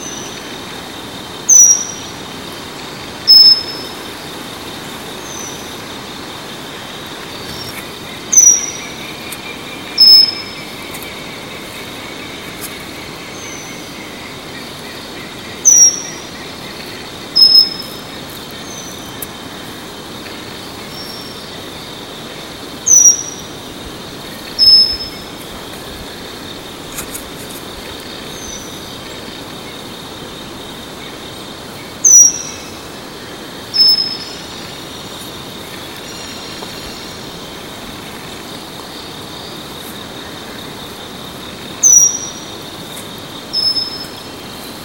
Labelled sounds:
Pygmy Cupwing (Pnoepyga pusilla)
- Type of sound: call, song
- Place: Manmao, Arunachal Pradesh, India
- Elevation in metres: 550
- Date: 2013-10-21 05:30